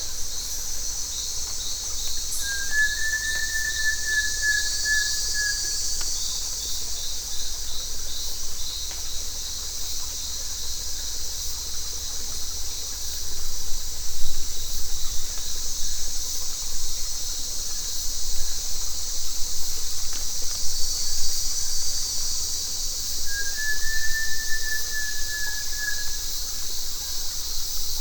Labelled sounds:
Streak-chested Antpitta (Hylopezus perspicillatus)
- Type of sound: song